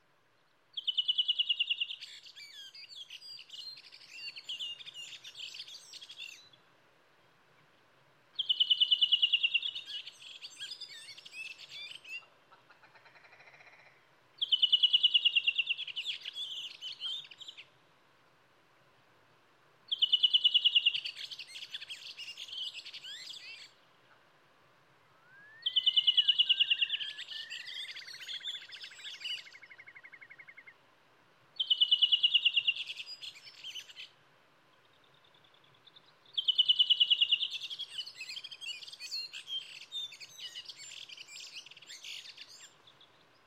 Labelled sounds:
Redwing (Turdus iliacus)
- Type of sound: song
- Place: Brensholmen, Norway
- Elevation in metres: 50
- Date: 2012-05-22 23:30